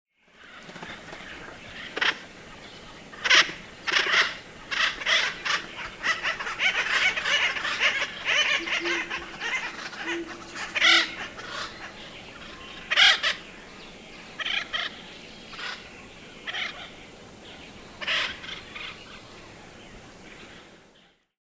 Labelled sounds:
Acorn Woodpecker (Melanerpes formicivorus)
- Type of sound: call
- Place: Mount Laguna, Desert View Rd, San Diego County, California, United States
- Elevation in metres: 1800
- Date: 2020-06-15 05:07
- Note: calling at dawn